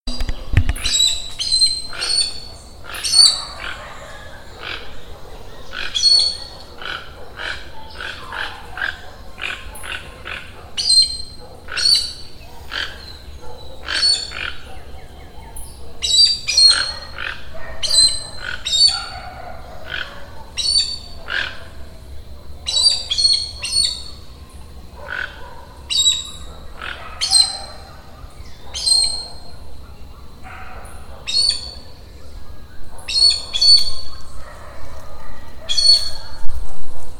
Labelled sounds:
Chestnut-eared Aracari (Pteroglossus castanotis)
- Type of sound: alarm call
- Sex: female, male
- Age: adult, juvenile
- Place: Goiânia, Goiânia, Goiás, Brazil
- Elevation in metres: 750
- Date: 2022-01-04 07:00